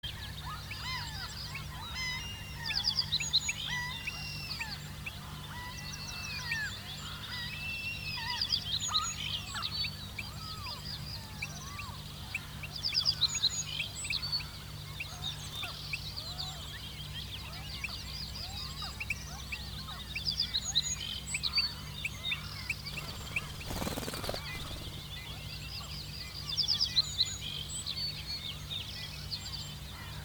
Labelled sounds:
Eurasian Bullfinch (Pyrrhula pyrrhula)
- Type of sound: call
- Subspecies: pyrrhula
- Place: Zapolyarnyy rayon, Nenetskiy, Russian Federation
- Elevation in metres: 0
- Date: 2017-06-22 23:00